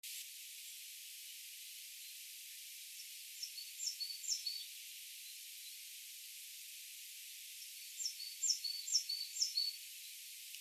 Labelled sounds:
Coal Tit (Periparus ater)
- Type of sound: call, song
- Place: augsburg-siebentischwald-ehem. behringer hof, Germany
- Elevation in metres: 500
- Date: 2017-03-11 09:30